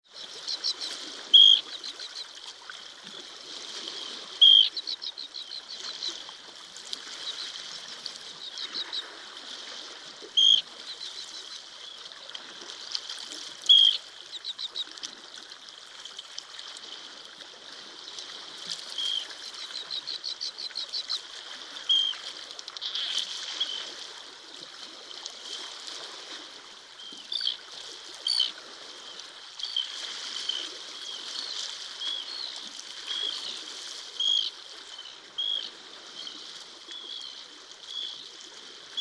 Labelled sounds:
Arctic Tern (Sterna paradisaea)
- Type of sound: call
- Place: Enebågsudden, Brevik, Västergötland, Sweden
- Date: 2008-07-20